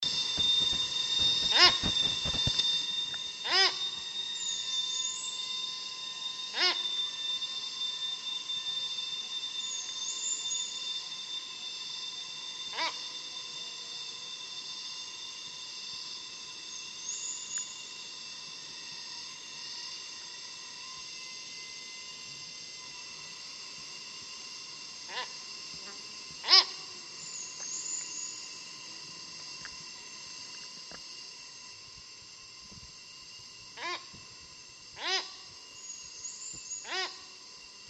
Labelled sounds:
Writhed Hornbill (Rhabdotorrhinus leucocephalus)
- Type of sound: call
- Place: PICOP, Bislig, Mindanao, Philippines
- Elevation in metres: 160
- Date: 2016-05-30 12:30